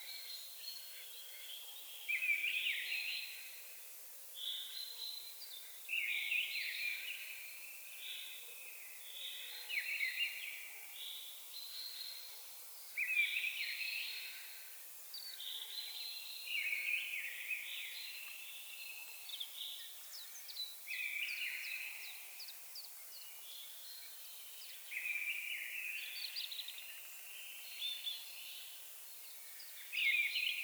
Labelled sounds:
Mistle Thrush (Turdus viscivorus)
- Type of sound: song